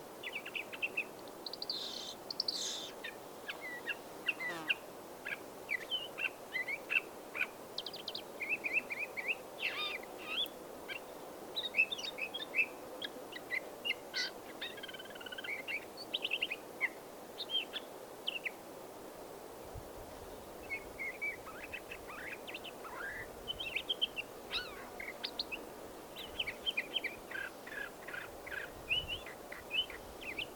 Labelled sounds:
Crissal Thrasher (Toxostoma crissale)
- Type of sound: song